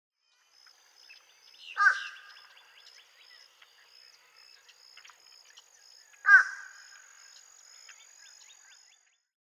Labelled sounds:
Fish Crow (Corvus ossifragus)
- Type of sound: call
- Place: Viera Wetlands, Florida, United States
- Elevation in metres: 10
- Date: 2014-01-01 10:11
- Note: calling from a dead tree in the middle of the marsh same bird as XC163070